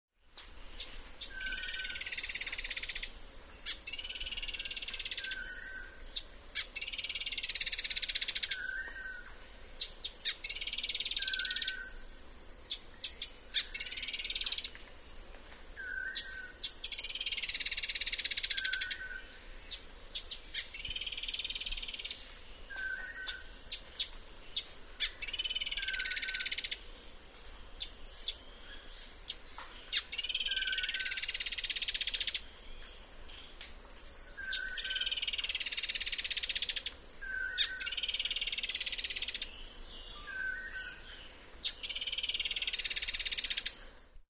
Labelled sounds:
Trilling Gnatwren (Ramphocaenus melanurus)
- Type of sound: song
- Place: RNP Los Tarrales, Suchitepéquez, Guatemala
- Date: 2024-02-11 08:00